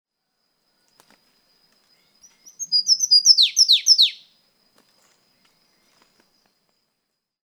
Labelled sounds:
Flavescent Warbler (Myiothlypis flaveola)
- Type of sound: canto
- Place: RPPN Oásis Araripe, Crato-CE, Ceará, Brazil
- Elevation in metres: 740
- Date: 2017-06-04 06:00